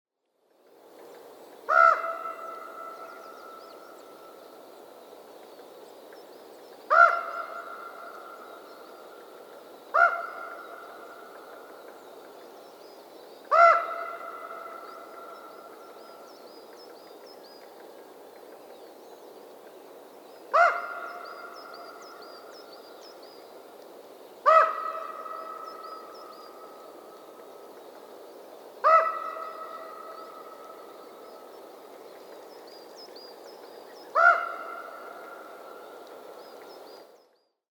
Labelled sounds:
Northern Raven (Corvus corax)
- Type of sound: begging call, call
- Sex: female
- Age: adult
- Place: Gmina Augustów (near Augustów), Augustów County, Podlaskie Voivodeship, Poland
- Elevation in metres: 120
- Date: 2023-12-15 6:00
- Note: Female begging for food from the nest